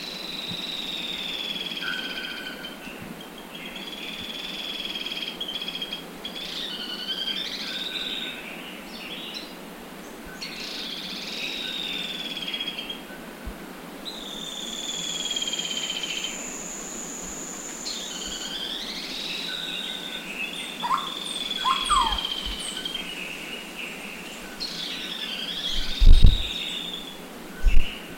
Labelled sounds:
Rufous-breasted Leaftosser (Sclerurus scansor)
- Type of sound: song